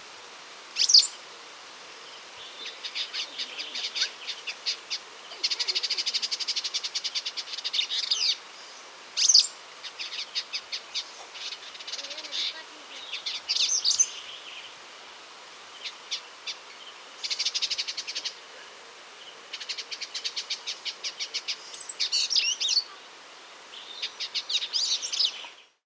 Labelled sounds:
Zambezi Indigobird (Vidua codringtoni)